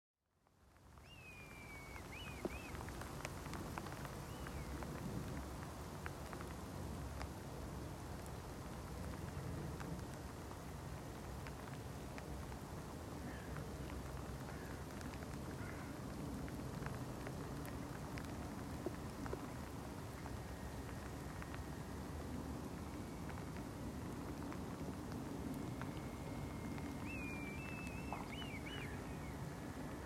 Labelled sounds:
Red Kite (Milvus milvus)
- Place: Meilen, Meilen, Zürich, Switzerland
- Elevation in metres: 550
- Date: 2023-03-31 08:30
- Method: in the hand